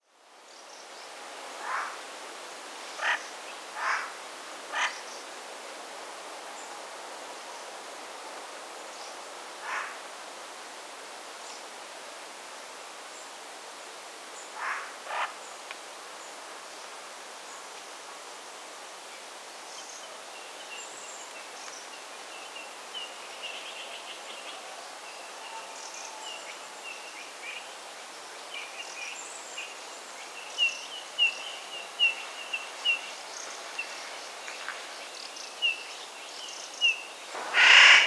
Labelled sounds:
Spotted Nutcracker (Nucifraga caryocatactes)
- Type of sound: call
- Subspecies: hemispila
- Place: Tarkeghyang (near Helambu), Bagmati, Central Region, Nepal
- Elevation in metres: 2750
- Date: 2023-04-02 12:19
- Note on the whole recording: Two birds present. Several seconds removed at 0:37 to remove human interference